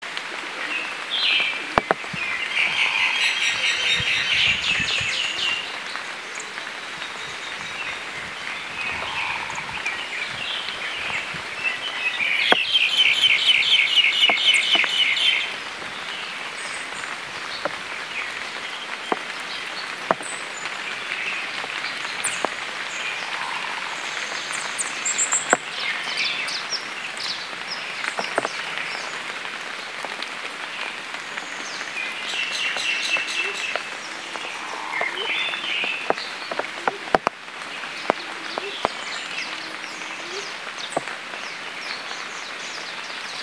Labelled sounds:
Common Myna (Acridotheres tristis)
- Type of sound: call, song
- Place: Curepipe, Plaines Wilhems, Mauritius
- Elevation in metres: 600
- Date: 2014-11-18 08:30